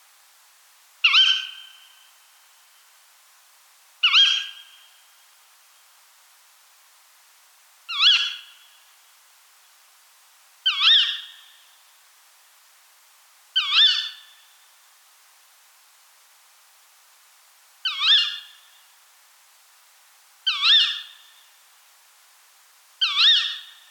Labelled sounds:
Tawny Owl (Strix aluco)
- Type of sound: call